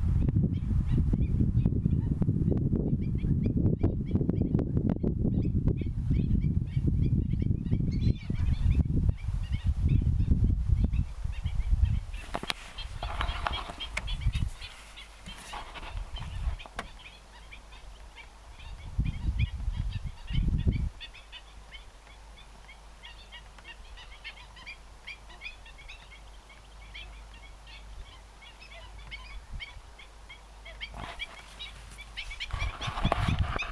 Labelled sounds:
Black-winged Stilt (Himantopus himantopus)
- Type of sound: call